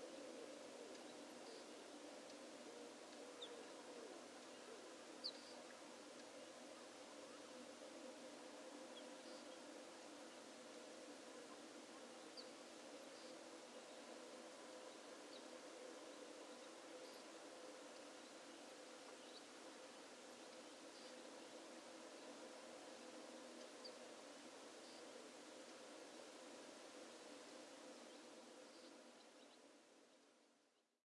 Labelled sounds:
Ortolan Bunting (Emberiza hortulana)